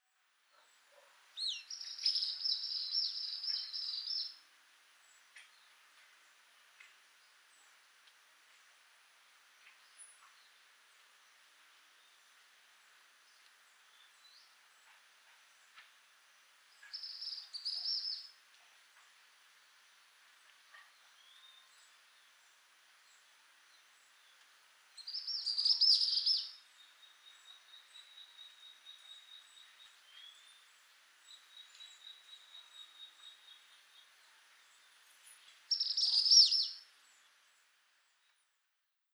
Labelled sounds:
Asian Palm Swift (Cypsiurus balasiensis)
- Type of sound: call
- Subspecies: infumatus
- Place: Muang Champassak, Champasak, Laos
- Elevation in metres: 100
- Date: 2020-10-04 13:00
- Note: Small group calling near presumed nesting site